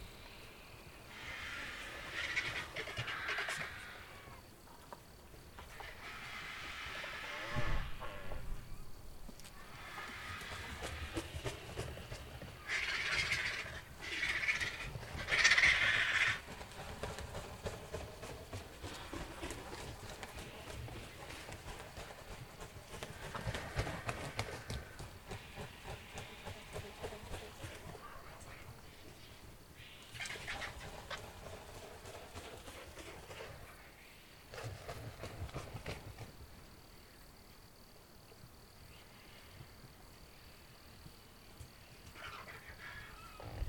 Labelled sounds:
Griffon Vulture (Gyps fulvus)
- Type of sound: call